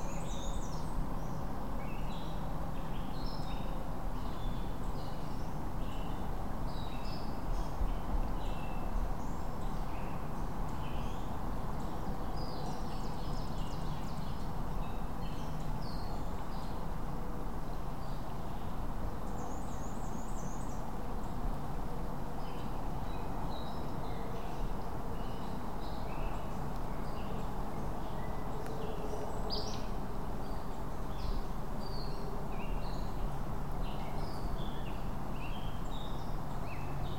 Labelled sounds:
Acadian Flycatcher (Empidonax virescens)